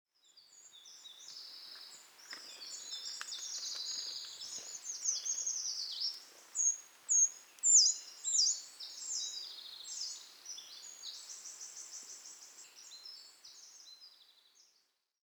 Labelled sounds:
Eurasian Treecreeper (Certhia familiaris)
- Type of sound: call
- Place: Tivedens National Park, Västergötland, Sweden
- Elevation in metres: 170
- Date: 2013-04-14 07:18